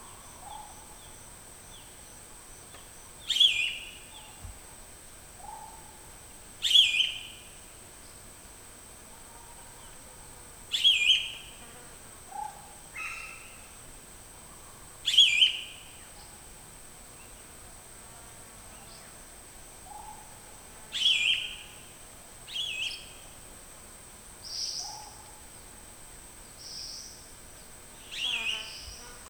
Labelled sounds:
Large Cuckooshrike (Coracina macei)
- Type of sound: call